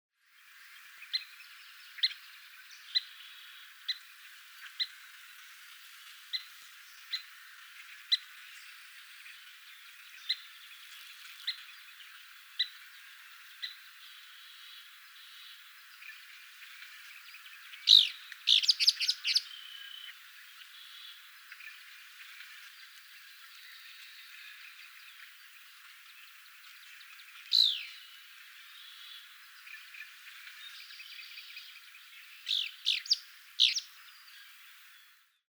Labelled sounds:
Couch's Kingbird (Tyrannus couchii)
- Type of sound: call
- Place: San Ygnacio, Zapata Co, Texas, United States
- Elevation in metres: 90
- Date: 2012-04-10 10:15